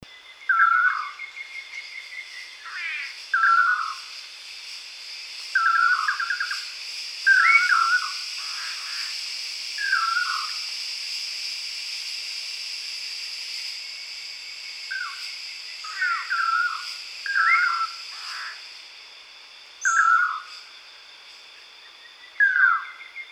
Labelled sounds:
Lance-tailed Manakin (Chiroxiphia lanceolata)
- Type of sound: call, song
- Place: Tayrona NP, midway eastern access road, Santa Marta, Magdalena, Colombia
- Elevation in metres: 30
- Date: 2019-06-03 17:15